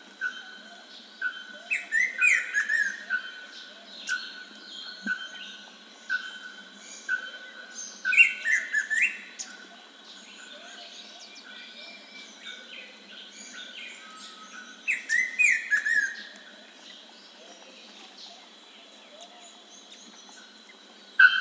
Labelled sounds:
Black-throated Grosbeak (Saltator fuliginosus)
- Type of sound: song